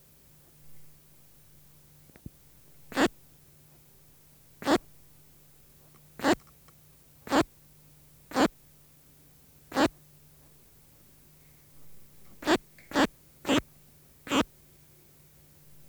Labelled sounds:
Poecilimon luschani
- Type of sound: calling song